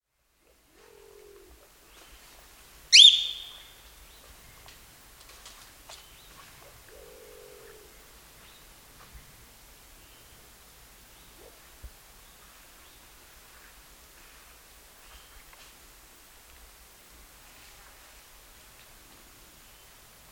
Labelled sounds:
Grey-headed Parakeet (Psittacula finschii)
- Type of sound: call
- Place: Yang Daeng Substation, Huay Kha Khaeng Wildlife Sanctuary, Thailand
- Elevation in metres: 340
- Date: 2015-01-09 16:30